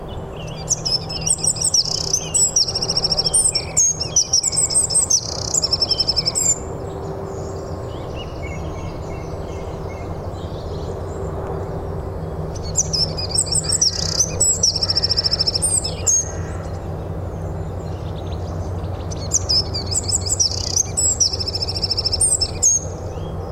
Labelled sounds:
Eurasian Wren (Troglodytes troglodytes)
- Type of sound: song
- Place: Antwerp, Antwerp, Flanders, Belgium
- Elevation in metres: 0
- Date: 2014-03-01 08:00
- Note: This eurasian wren had a very aberrant song from the normal type of song we get to hear in Belgium. I have no idea if it's just an abnormal singer or a different subspecies